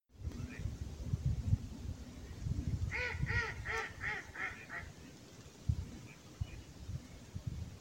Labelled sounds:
Mallard (Anas platyrhynchos)
- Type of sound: call
- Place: Kopačevo, Općina Bilje, Osijek-Baranja County, Croatia
- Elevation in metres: 80
- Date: 2022-02-15 10:30